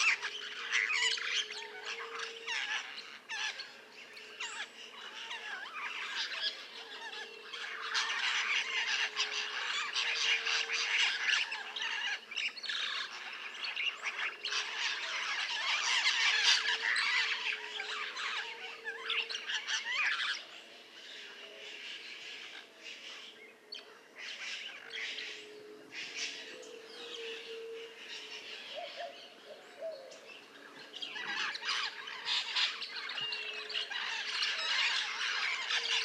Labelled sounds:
White-fronted Amazon (Amazona albifrons)
- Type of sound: call